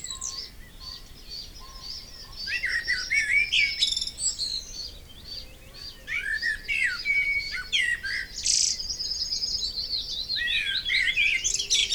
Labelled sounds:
Willow Warbler (Phylloscopus trochilus)